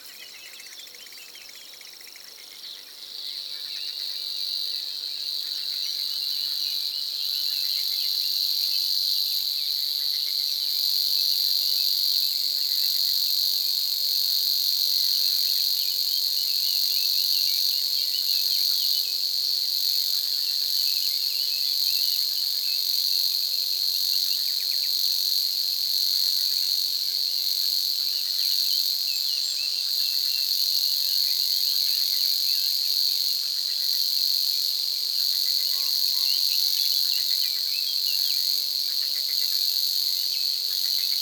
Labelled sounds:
Savi's Warbler (Locustella luscinioides)